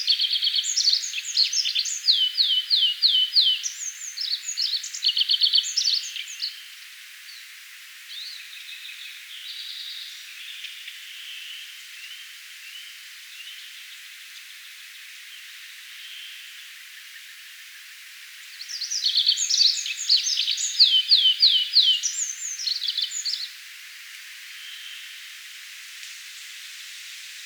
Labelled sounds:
Olive-backed Pipit (Anthus hodgsoni)
- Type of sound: song